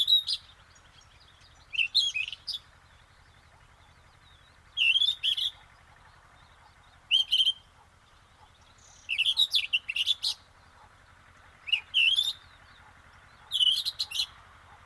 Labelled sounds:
Rufous-tailed Scrub Robin (Cercotrichas galactotes)
- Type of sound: song